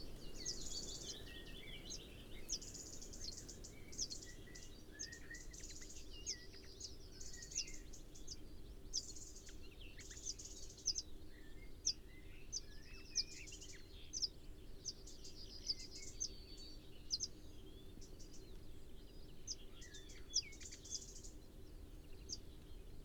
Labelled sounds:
Common Linnet (Linaria cannabina)
- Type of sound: call